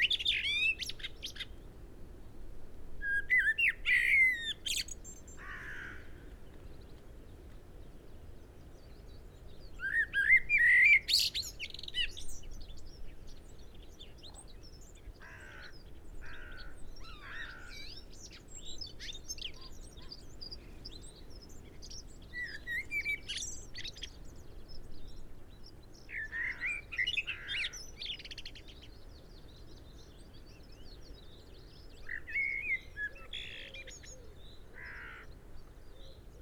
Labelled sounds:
Common Blackbird (Turdus merula)
- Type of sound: song